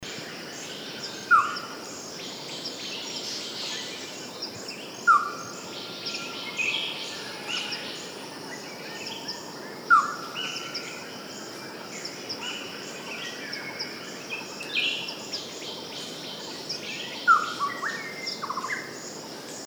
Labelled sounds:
Blue-rumped Pitta (Hydrornis soror)
- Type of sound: song
- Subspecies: soror
- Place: Cát Tiên National Park, Tân Phú, Dong Nai, Vietnam
- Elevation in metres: 140
- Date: 2014-03-15 06:10